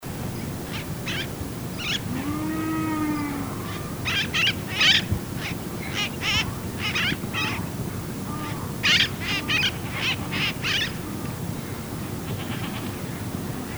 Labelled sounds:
Red-masked Parakeet (Psittacara erythrogenys)
- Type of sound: call
- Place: Lambayeque: El Tocto, Peru
- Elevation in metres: 200
- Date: 1987-05-24
- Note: Ref. tape 6B_87-92